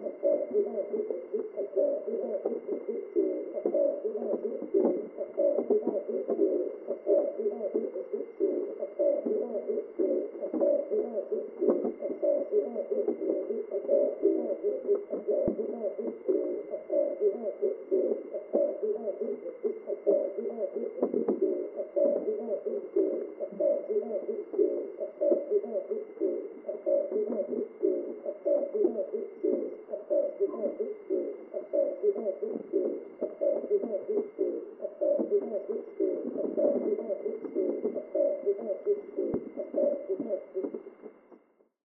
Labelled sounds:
Nkulengu Rail (Himantornis haematopus)
- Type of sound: song